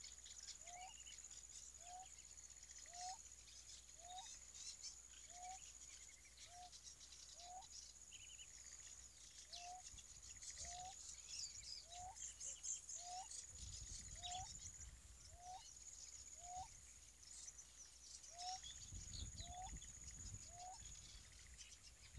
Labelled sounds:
Red-chested Flufftail (Sarothrura rufa)
- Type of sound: song